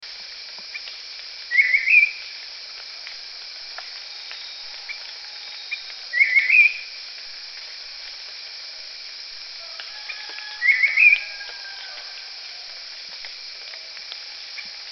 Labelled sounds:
Philippine Bulbul (Hypsipetes philippinus)
- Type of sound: song
- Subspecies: saturatior
- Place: Rajah Sikatuna NP, Bohol, Philippines
- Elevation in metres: 380
- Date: 2001-02-06 05:51
- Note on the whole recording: Bird singing at dawn, but not seen. Desmond Allen kindly helped out with suggestion ID